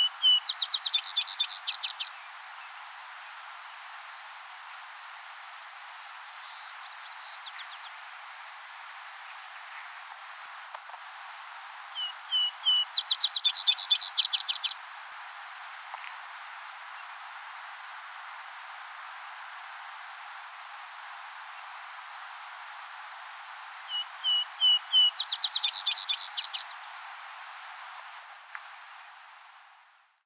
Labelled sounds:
Vesper Sparrow (Pooecetes gramineus)
- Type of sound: song